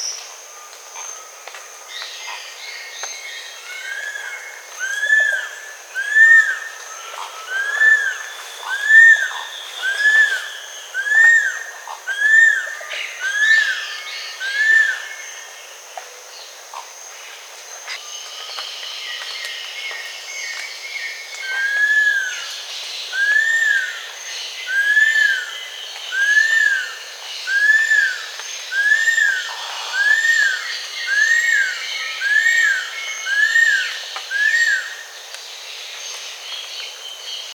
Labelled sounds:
Long-billed Woodcreeper (Nasica longirostris)
- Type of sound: song